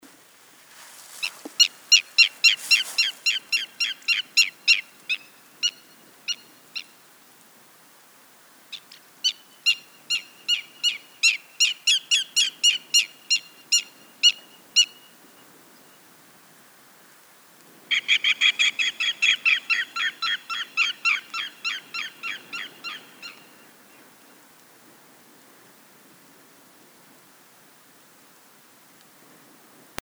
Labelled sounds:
Andean Lapwing (Vanellus resplendens)
- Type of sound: alarm call
- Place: Huarochirí, Junín, Peru
- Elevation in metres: 4700
- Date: 2015-07-15 13:00
- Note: Calls from a bird (unclear if it was the same as in XC261373) as it foraged among bunch grass beside peat bog